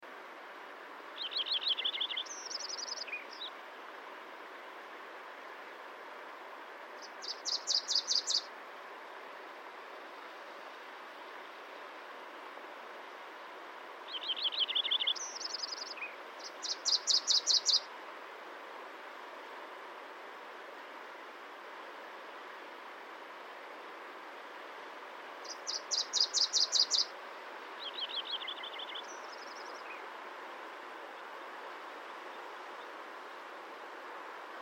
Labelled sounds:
Lincoln's Sparrow (Melospiza lincolnii)
- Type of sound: song
- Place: Albany County, Wyoming, United States
- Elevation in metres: 2800
- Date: 2015-06-15 09:36
- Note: Lincoln's Sparrow was the 'target' bird, but the WIWA was more vocal